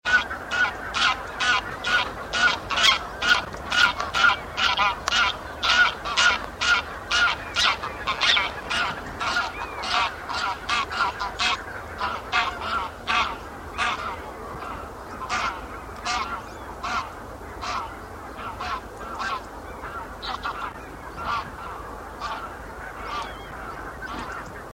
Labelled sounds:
Greylag Goose (Anser anser)
- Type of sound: call
- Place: island Schiermonnikoog, Netherlands
- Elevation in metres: 0
- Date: 2011-10-17